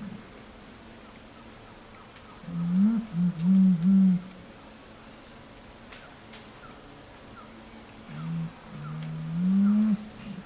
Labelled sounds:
Crestless Curassow (Mitu tomentosum)
- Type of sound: song